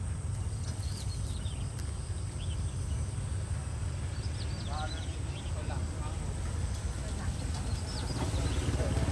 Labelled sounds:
Yellow-bellied Prinia (Prinia flaviventris)
- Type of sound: song
- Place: Datong Village, Meilan District, Haikou, Hainan, China
- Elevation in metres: 10
- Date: 2022-10-23 7:40